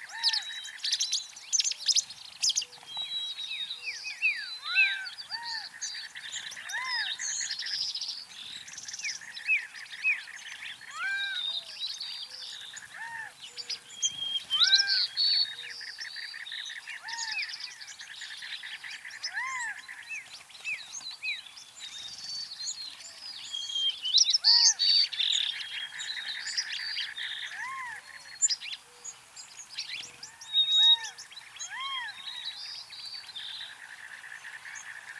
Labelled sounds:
White-crowned Sparrow (Zonotrichia leucophrys)